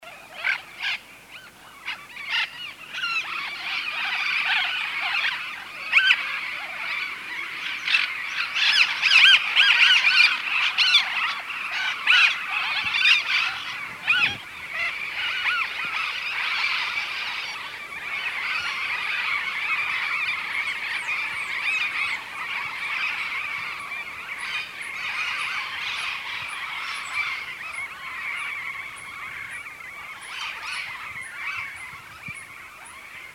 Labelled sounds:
Yellow-eared Parrot (Ognorhynchus icterotis)
- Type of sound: Most of 177 birds take-ooff from roost
- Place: below Méjico, Antioquia, Colombia
- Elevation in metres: 2950
- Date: 2004-08-20 05:50
- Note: Tape ref. A 313-320